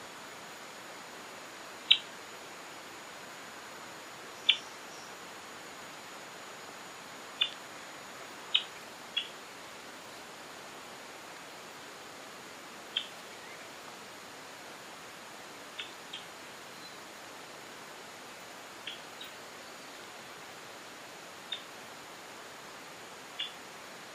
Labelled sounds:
Rusty-fronted Tody-Flycatcher (Poecilotriccus latirostris)